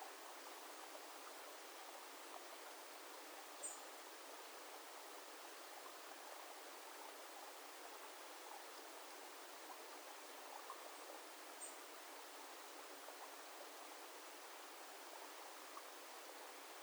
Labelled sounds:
European Robin (Erithacus rubecula)
- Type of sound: call